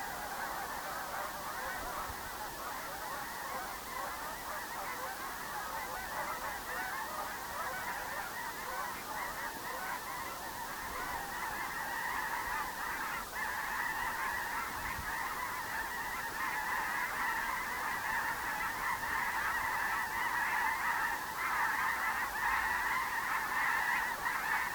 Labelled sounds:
Snow Goose (Anser caerulescens)
- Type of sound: call